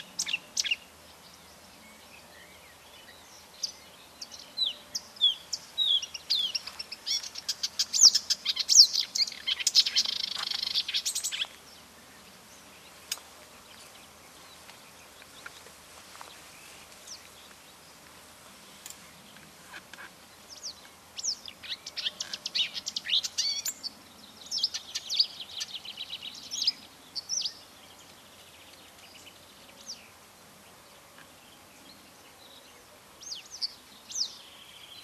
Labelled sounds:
Marsh Warbler (Acrocephalus palustris)
- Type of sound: song